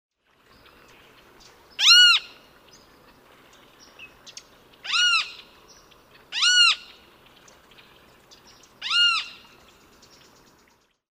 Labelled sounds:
Great Kiskadee (Pitangus sulphuratus)
- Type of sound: call
- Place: Salineno, Starr Co., TX, United States
- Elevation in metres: 60
- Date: 2017-12-16 07:52
- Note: along Rio Grande River